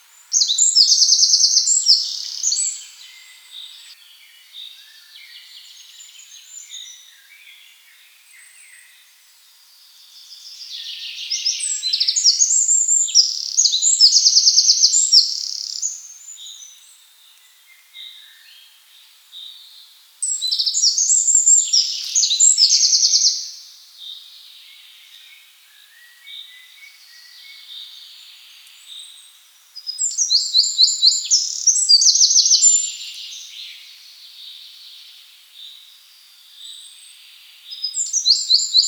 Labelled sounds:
Eurasian Wren (Troglodytes troglodytes)
- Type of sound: song